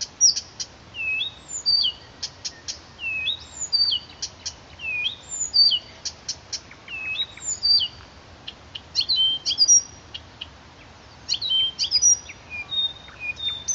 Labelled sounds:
Blyth's Reed Warbler (Acrocephalus dumetorum)
- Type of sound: song